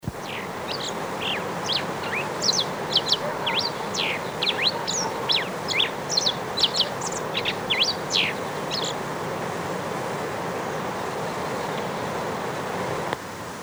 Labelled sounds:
Black-and-chestnut Warbling Finch (Poospiza whitii)
- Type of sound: song
- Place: Argentina Jujuy: Termas de Reyes, 17 km W Jujuy, Argentina
- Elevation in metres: 1850
- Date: 1984-01-28